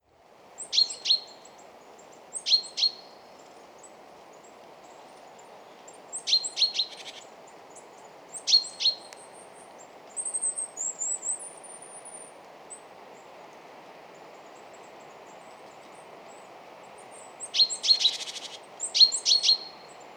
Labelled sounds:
Great Tit (Parus major)
- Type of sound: call
- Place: Salvezines, Aude, Occitanie, France
- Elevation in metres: 1100
- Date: 2021-02-28 13:30